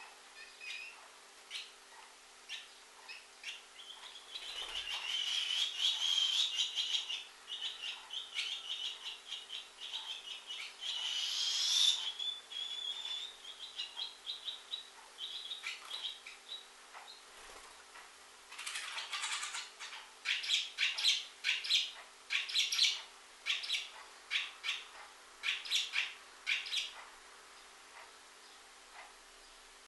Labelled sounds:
Barn Swallow (Hirundo rustica)